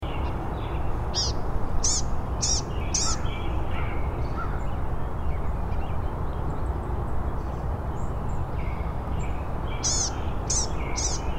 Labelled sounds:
Blue-grey Gnatcatcher (Polioptila caerulea)
- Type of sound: call
- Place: Camenisch Park, Federal Heights, Adams County, Colorado, United States
- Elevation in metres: 1700
- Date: 2016-05-12 06:37
- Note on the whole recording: Calls from bird moving in low shrubs in riparian zone in urban park. Temp around 40 F on mostly cloudy morning